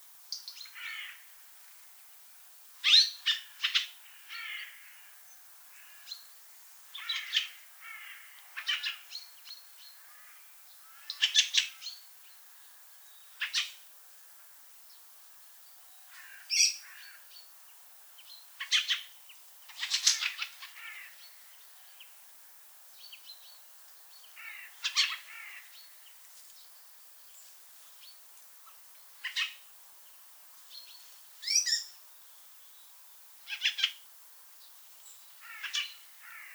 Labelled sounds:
Fieldfare (Turdus pilaris)